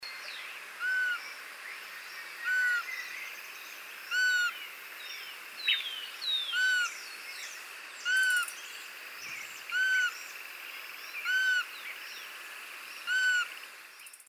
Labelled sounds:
Swainson's Flycatcher (Myiarchus swainsoni)
- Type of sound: call
- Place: Santa Catarina; near Urubici, Brazil
- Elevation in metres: 915
- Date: 2002-11-28 19:15